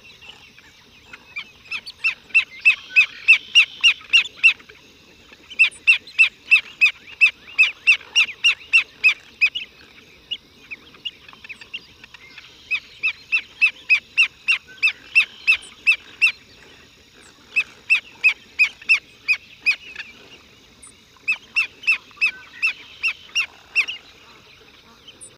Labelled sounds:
Greater Yellowlegs (Tringa melanoleuca)